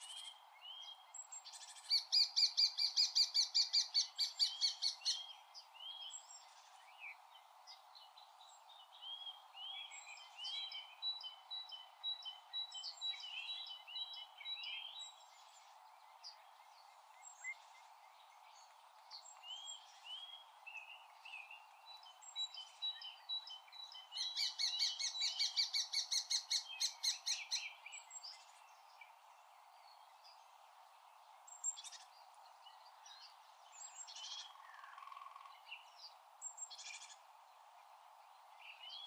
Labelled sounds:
Lesser Spotted Woodpecker (Dryobates minor)
- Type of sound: call, drumming
- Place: Dahme-Spreewald (near Heidesee), Brandenburg, Germany
- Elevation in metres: 40
- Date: 2020-04-02 08:06